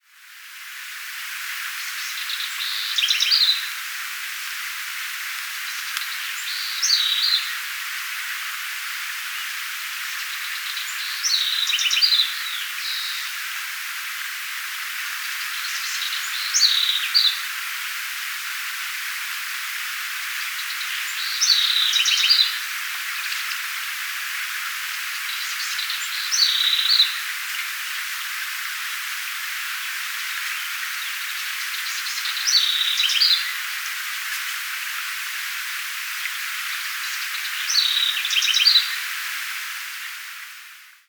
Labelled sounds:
House Wren (Troglodytes aedon)
- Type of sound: song
- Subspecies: chilensis
- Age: adult
- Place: Estero Los Recauquenes, Santiago, Región Metropolitana, Chile
- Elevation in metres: 1300
- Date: 2019-10-27 13:30